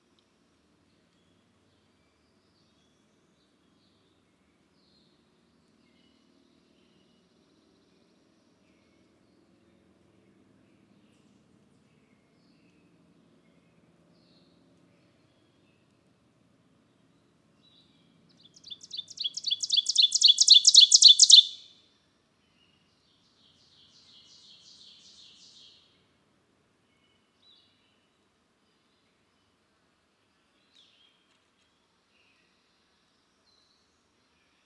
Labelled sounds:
Ovenbird (Seiurus aurocapilla)
- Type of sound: song